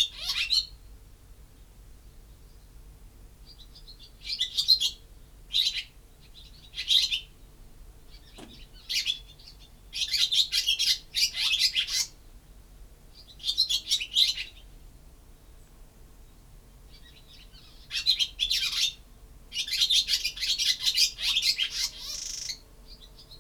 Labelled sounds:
Barn Swallow (Hirundo rustica)
- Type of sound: call